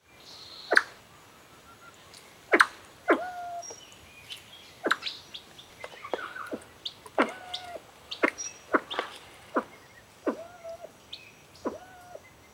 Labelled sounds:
Siamese Fireback (Lophura diardi)
- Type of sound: call
- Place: Thailand-, Thailand
- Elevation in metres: 900
- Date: 2017-12-04 08:30